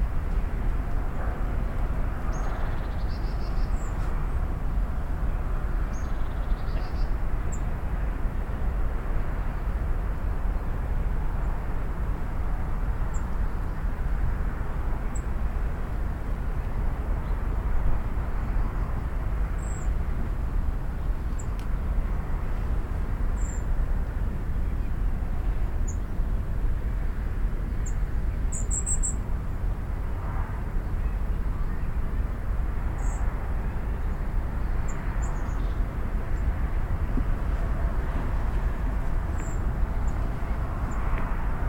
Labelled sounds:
Common Firecrest (Regulus ignicapilla)
- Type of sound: call